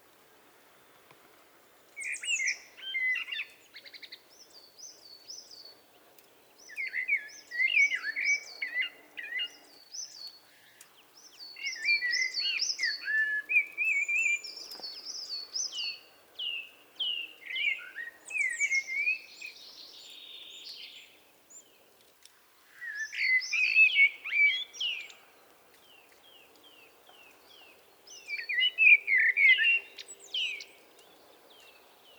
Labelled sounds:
Common Blackbird (Turdus merula)
- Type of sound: song